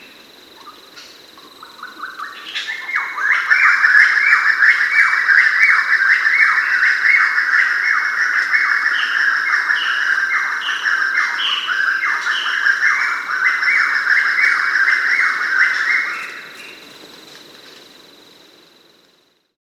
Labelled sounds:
Black-hooded Laughingthrush (Garrulax milleti)
- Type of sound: call